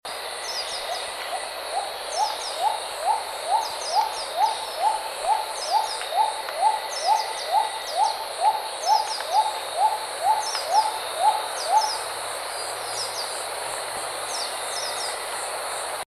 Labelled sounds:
Little Cuckoo-Dove (Macropygia ruficeps)
- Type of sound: song
- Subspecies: sumatrana
- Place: Tapan Road, West Sumatra, Sumatra, Indonesia
- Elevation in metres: 1200
- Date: 2016-07-09 06:19